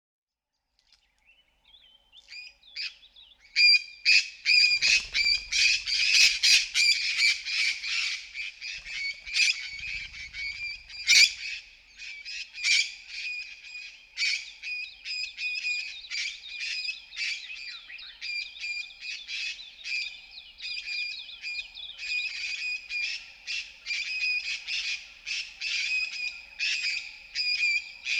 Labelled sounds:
Brown-necked Parrot (Poicephalus fuscicollis)
- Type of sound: call
- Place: Kafue National Park, Zambia
- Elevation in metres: 1100
- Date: 2023-08-24 07:30